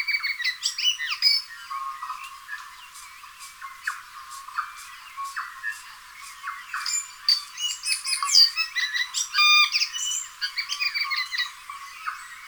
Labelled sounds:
Tui (Prosthemadera novaeseelandiae)
- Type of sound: song